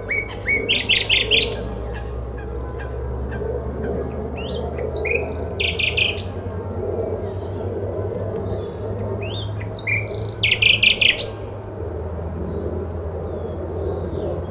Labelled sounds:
Common Nightingale (Luscinia megarhynchos)
- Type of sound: song